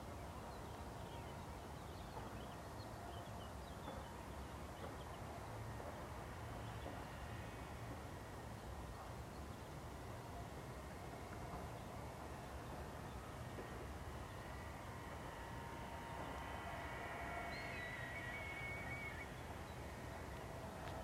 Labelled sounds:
Red Kite (Milvus milvus)